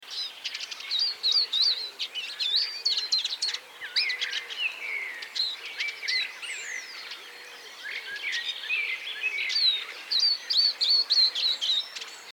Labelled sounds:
Eurasian Siskin (Spinus spinus)
- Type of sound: song
- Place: Dwingelderveld, Drenthe, Netherlands
- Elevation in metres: 5
- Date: 2009-03-30